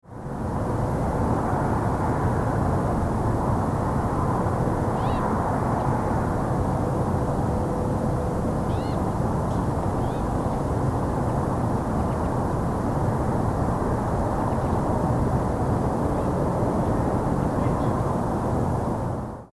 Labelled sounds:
Brambling (Fringilla montifringilla)
- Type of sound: flight call, nocturnal flight call
- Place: Pihlajamäki, Helsinki, Uusimaa, Finland
- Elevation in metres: 40
- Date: 2019-09-26 00:58